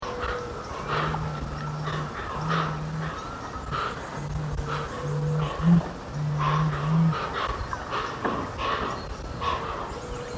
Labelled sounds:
Bare-faced Curassow (Crax fasciolata)
- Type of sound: song
- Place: Flor d'Oro, Noel Kempff Mercado NP, Santa Cruz, Bolivia
- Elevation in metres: 200
- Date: 2001-10-08 7:36
- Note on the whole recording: Not seen. Recorded from a boat on the Río Itenez (aka Rio Guapore in Brazil)